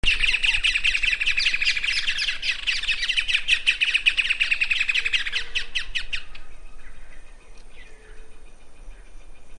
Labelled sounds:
Grey-crested Cacholote (Pseudoseisura unirufa)
- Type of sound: song
- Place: Pantanal Wildlife Center, MT, Brazil
- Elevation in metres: 110
- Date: 2011-09-01 16:03
- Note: Chorus, truncated at the beginning. Habitat is tropical deciduous woodland in dry season